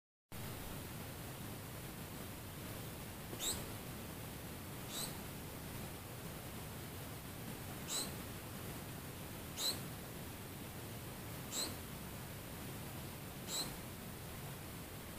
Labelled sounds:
Black-cheeked Gnateater (Conopophaga melanops)
- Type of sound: call
- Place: Intervales State Park, Guapiara, São Paulo State, Brazil
- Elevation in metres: 850
- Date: 2015-06-16 8:37